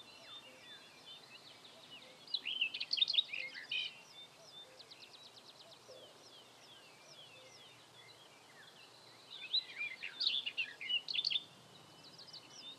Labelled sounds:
Barred Warbler (Curruca nisoria)
- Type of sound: song